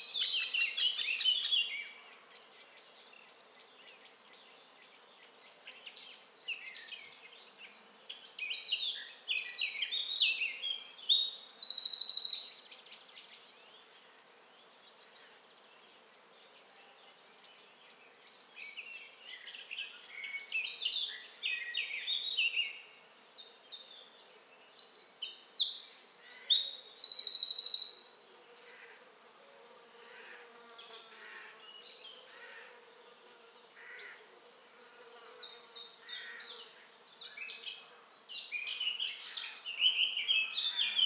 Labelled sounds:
Eurasian Wren (Troglodytes troglodytes)
- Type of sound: song